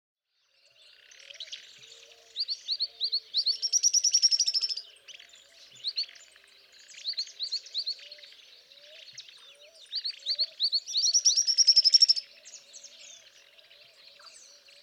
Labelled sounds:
Stripe-crowned Spinetail (Cranioleuca pyrrhophia)
- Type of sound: song
- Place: North-east of La Para, Mar Chiquita, Córdoba, Argentina
- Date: 2013-10-29 07:00
- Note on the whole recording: Also: Masked Gnatcatcher